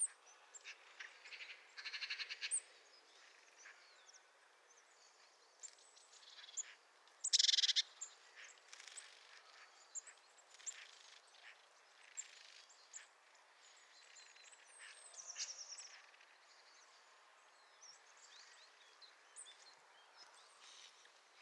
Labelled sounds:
Eurasian Blue Tit (Cyanistes caeruleus)